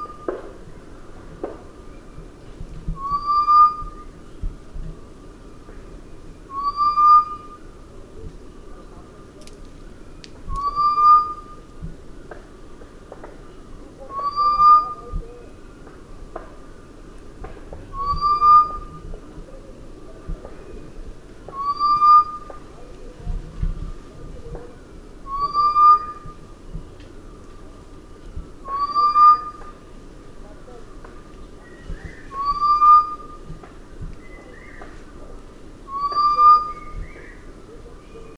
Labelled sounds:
Hill Partridge (Arborophila torqueola)
- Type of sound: song